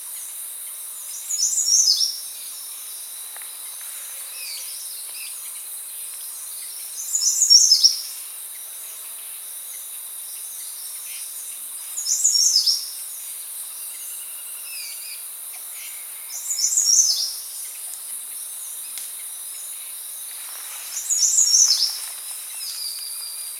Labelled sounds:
Kloss's Leaf Warbler (Phylloscopus ogilviegranti)
- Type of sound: song
- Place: Phường 4 (near Thành phố Đà Lạt), Thành phố Đà Lạt, Lâm Đồng, Vietnam
- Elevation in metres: 1400
- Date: 2018-03-31 07:15
- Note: In broadleaf forest area along track